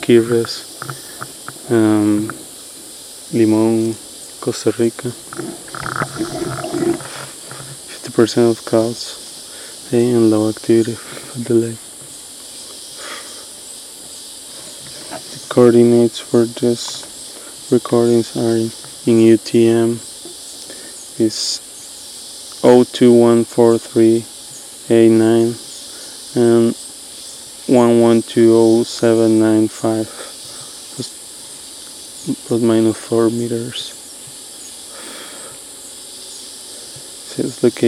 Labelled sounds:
Stripe-throated Hermit (Phaethornis striigularis)
- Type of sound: song